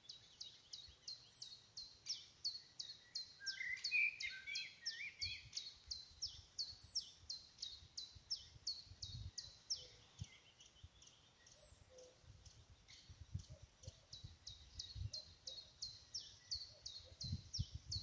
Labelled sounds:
Common Chiffchaff (Phylloscopus collybita)
- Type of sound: song